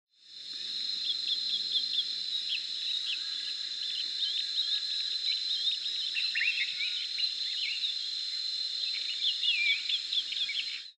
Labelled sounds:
Swallow-tailed Bee-eater (Merops hirundineus)
- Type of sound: song
- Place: North of Chiengi, Luapula province, Zambia
- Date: 2016-09-19 09:00